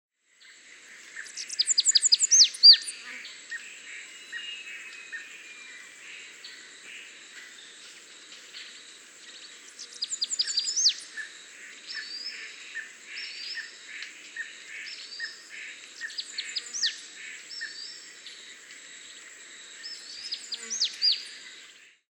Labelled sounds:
Bananaquit (Coereba flaveola)
- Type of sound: song
- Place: Mozeskreek area, W Suriname, Suriname
- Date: 2014-03-13 16:00